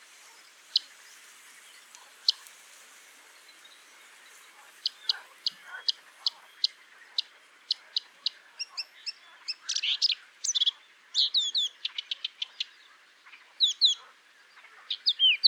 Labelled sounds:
Paddyfield Warbler (Acrocephalus agricola)
- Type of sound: song
- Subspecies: agricola
- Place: Topar, Balkhash District, Almaty Province, Kazakhstan
- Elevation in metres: 360
- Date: 2009-05-15 09:30
- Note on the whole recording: Lake edge Phragmites reeds. Normalised, 8dB NR, 12dB HP 800Hz